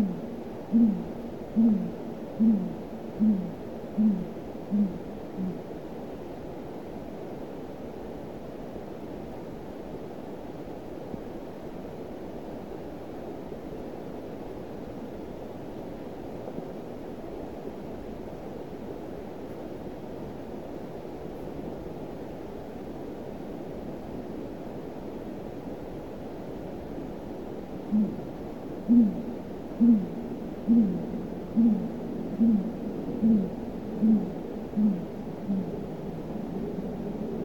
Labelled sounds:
Great Grey Owl (Strix nebulosa)
- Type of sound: song